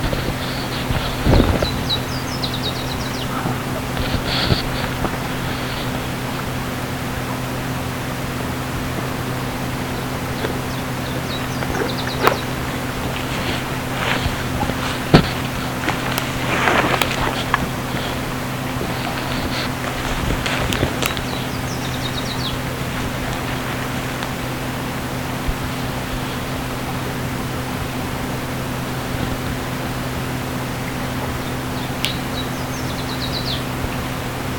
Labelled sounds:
Black-crested Warbler (Myiothlypis nigrocristata)
- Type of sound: song
- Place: Reserva Pasachoa, Pichincha, Ecuador
- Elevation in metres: 3250
- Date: 1991-01-17